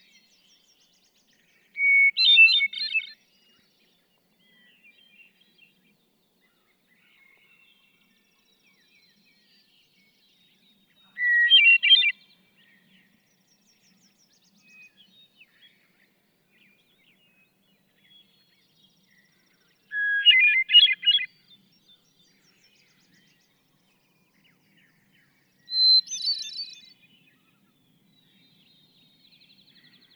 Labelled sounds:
Hermit Thrush (Catharus guttatus)
- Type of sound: song